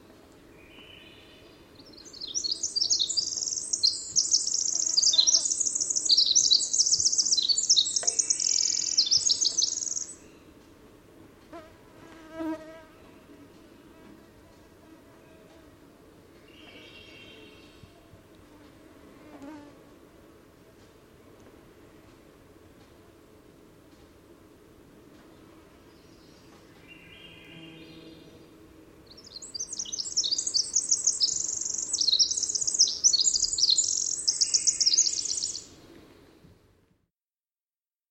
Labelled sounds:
Pacific Wren (Troglodytes pacificus)
- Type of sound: song